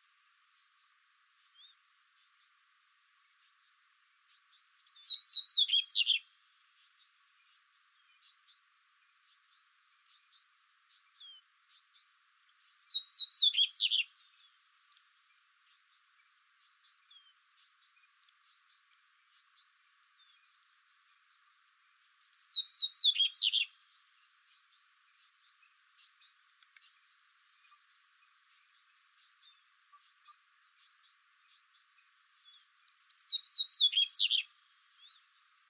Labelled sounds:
Yellow-bellied Seedeater (Sporophila nigricollis)
- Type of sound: song